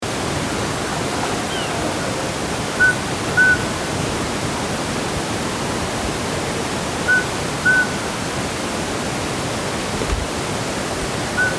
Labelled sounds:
Mountain Scops Owl (Otus spilocephalus)
- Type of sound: call
- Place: Lama Camp, near Eaglenest WLS, Arunachal Pradesh, India
- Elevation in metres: 2400
- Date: 2019-04-22 04:00